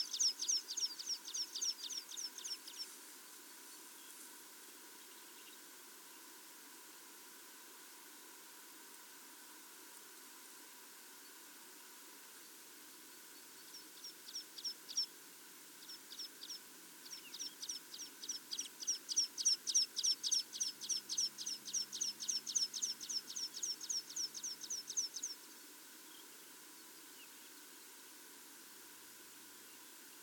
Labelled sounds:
Water Pipit (Anthus spinoletta)
- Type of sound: song